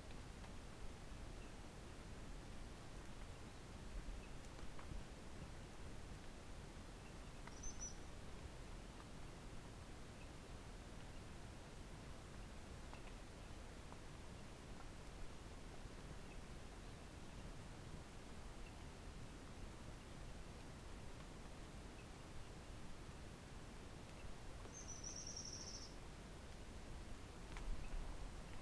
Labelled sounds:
White-browed Spinetail (Hellmayrea gularis)
- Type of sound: song